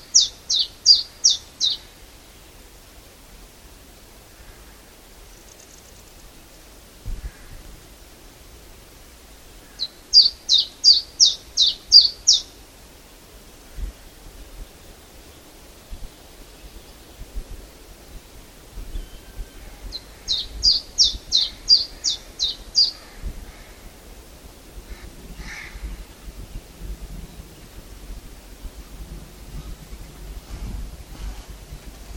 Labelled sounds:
Common Chiffchaff (Phylloscopus collybita)
- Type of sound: song